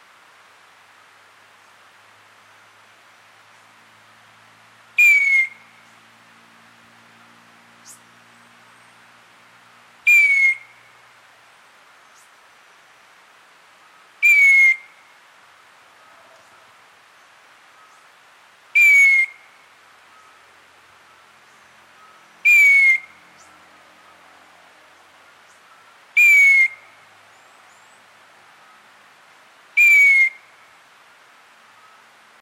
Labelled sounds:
Rufous-faced Antpitta (Grallaria erythrotis)
- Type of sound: call